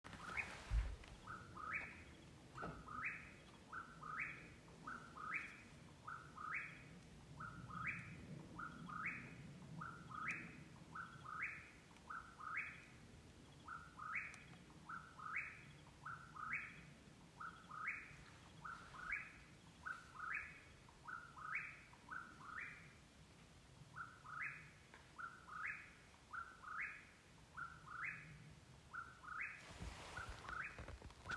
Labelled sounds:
Mexican Whip-poor-will (Antrostomus arizonae)
- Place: El Alazán, Santiago Papasquiaro, Durango, Mexico
- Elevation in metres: 2839
- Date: 2022-06-03 21:00
- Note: Nombre común: corcové. Hábitat: En bosque de pino encino (Pinus sp., Quercus sp., Arbutus sp., Pseudotsuga menziesii) en la ladera del Alto del Nevado en el Ejido San Diego de Tezains. El registro se hizo al oscurecer y acababa de lloviznar. La grabación no se modificó